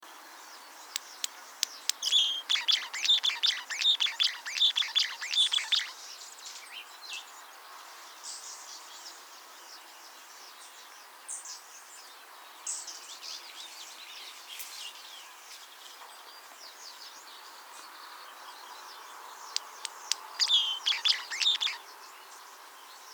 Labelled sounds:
Spot-throated Hummingbird (Thaumasius taczanowskii)
- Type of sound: song
- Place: NW of San Marcos, Cajamarca, Peru
- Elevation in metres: 2500
- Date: 2010-01-15 13:50
- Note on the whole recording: Very quiet song from a perched bird at close range (<10 meters); the bird occasionally flew to some nearby flowers or did a short sally between song phrases. Some traffic noise at the beginning of the cut